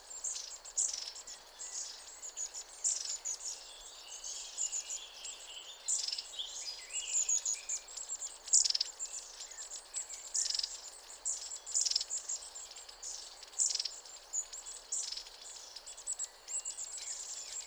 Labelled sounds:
Long-tailed Tit (Aegithalos caudatus)
- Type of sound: call